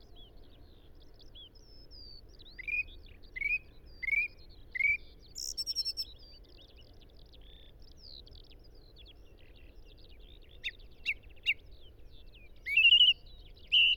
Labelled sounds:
Song Thrush (Turdus philomelos)
- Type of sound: song